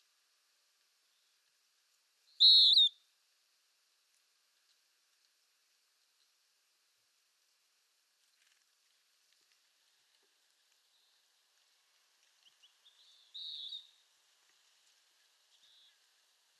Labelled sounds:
Western Wood Pewee (Contopus sordidulus)
- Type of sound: call